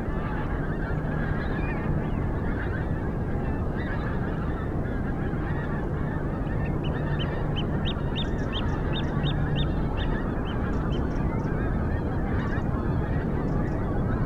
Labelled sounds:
Pink-footed Goose (Anser brachyrhynchus)